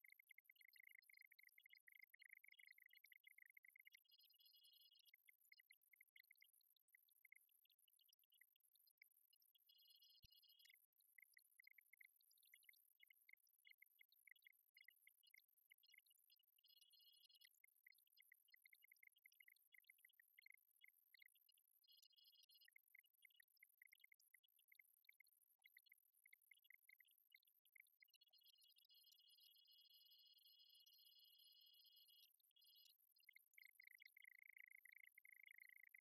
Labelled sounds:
European Nightjar (Caprimulgus europaeus)
- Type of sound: song
- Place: Hökensås, Västra Götaland County, Sweden
- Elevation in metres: 260
- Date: 2012-05-27 23:00